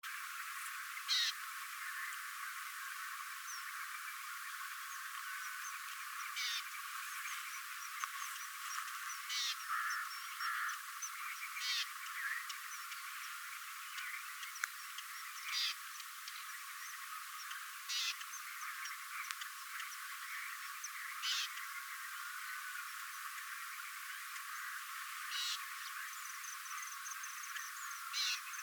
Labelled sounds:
Red-tailed Shrike (Lanius phoenicuroides)
- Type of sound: call
- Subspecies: phoenicuroides
- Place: Kitab, Kitab District, Kashkadarya Province, Uzbekistan
- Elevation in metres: 650
- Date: 2014-05-11 05:30